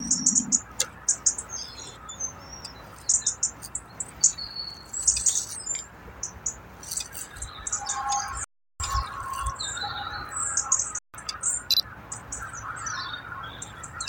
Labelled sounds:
European Robin (Erithacus rubecula)
- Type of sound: call
- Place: Sant'Angelo di piove di sacco (near Piera), Provincia di Padova, Veneto, Italy
- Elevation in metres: 10
- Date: 2023-02-21 08:00